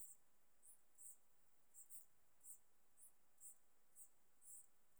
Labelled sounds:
Schmidt's Marbled Bush-cricket (Eupholidoptera schmidti)
- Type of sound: calling song
- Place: Vlorë, Dukat (village), Albania
- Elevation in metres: 370
- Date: 2023-07-28 01:41